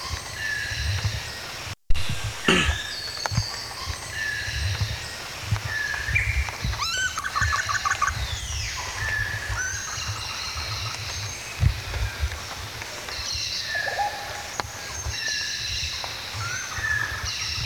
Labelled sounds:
Rufous-headed Woodpecker (Celeus spectabilis)